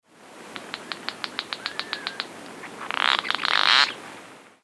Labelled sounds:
Wren-like Rushbird (Phleocryptes melanops)
- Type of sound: de Mayo, Buenos Aires ? song
- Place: Argentina La Verdosa, Argentina
- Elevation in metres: 25
- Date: 2001-10-20